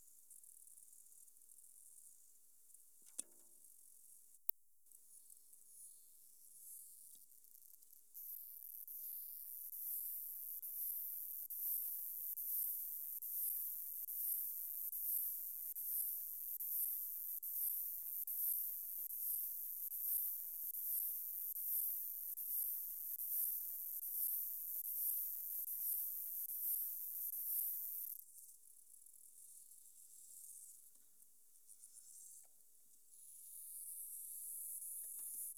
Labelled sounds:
Stripe-winged Grasshopper (Stenobothrus lineatus)